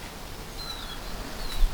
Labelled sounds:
Eurasian Siskin (Spinus spinus)
- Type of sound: flight call
- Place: Ringsted, Ringsted Municipality, Region Zealand, Denmark
- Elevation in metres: 30
- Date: 2020-09-22 17:33